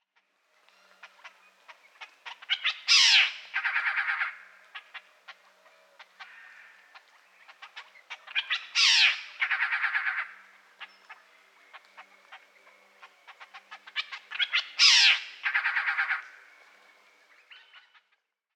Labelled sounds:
White-browed Babbler (Pomatostomus superciliosus)
- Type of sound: call
- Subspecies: ashbyi
- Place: Tomingley Rd, Dryandra Woodland, Western Australia, Australia
- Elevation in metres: 340
- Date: 2017-07-31 07:30